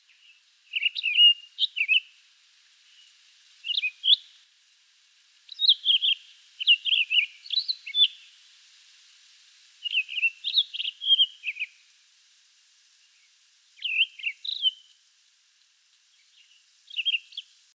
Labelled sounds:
Townsend's Solitaire (Myadestes townsendi)
- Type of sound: song